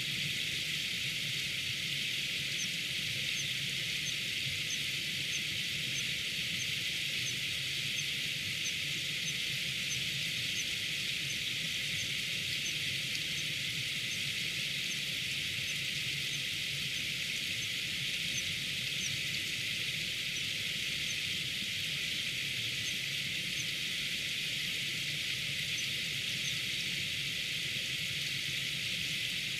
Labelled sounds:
White-throated Dipper (Cinclus cinclus)